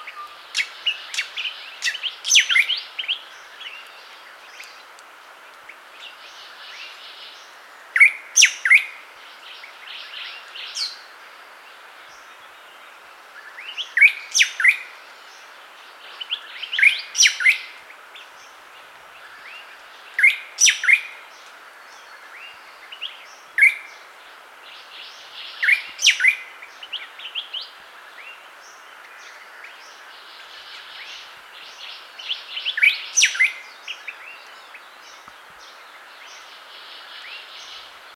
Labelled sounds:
Common Square-tailed Drongo (Dicrurus ludwigii)
- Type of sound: song